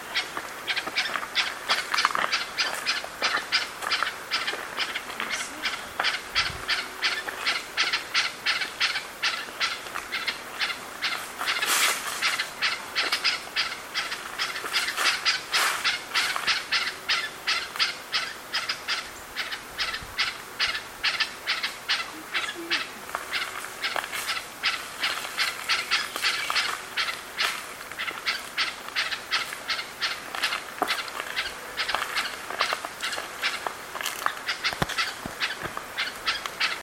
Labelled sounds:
Greater Honeyguide (Indicator indicator)
- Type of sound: Guiding call
- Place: Idutywa, Amatole, Eastern Cape, South Africa
- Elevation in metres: 30
- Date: 2018-10-09 10:30